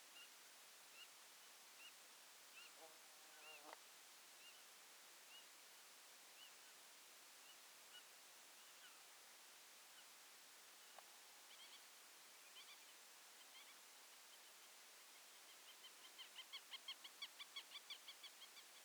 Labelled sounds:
Black-tailed Godwit (Limosa limosa)